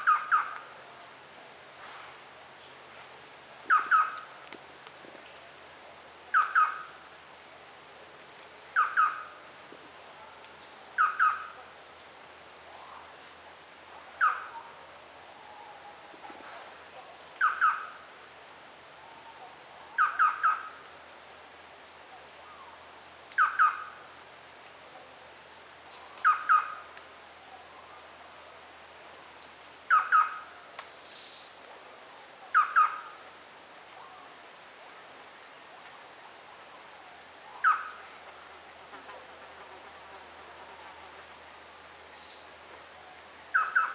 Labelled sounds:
Orange-breasted Trogon (Harpactes oreskios)
- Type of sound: call